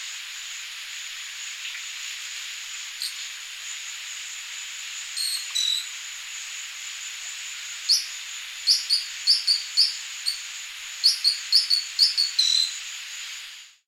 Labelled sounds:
Short-tailed Pygmy Tyrant (Myiornis ecaudatus)